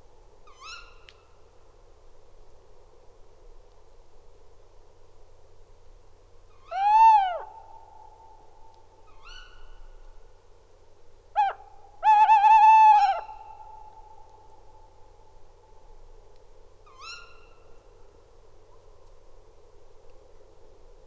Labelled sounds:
Tawny Owl (Strix aluco)